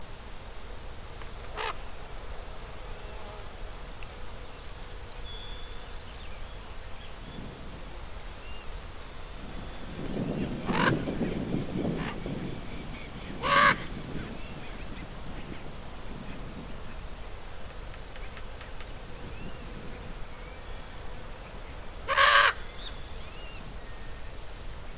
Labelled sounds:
Lear's Macaw (Anodorhynchus leari)
- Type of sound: call
- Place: West of Jeremoabo, Bahia, Brazil
- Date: 2004-01-25 08:30
- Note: ID certainty 100%. (Archiv. tape 301 side A track 49 seq. B)